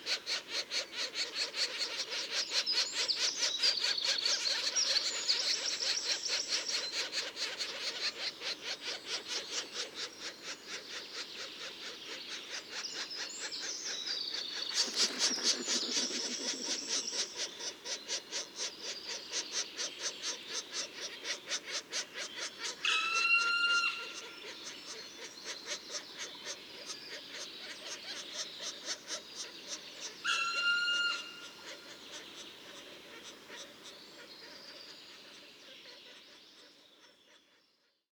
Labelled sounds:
Black Woodpecker (Dryocopus martius)